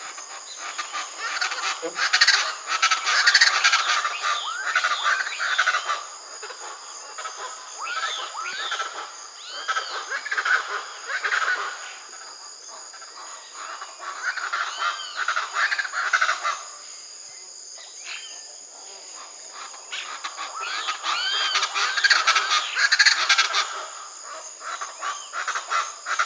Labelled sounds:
Speckled Chachalaca (Ortalis guttata)
- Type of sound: song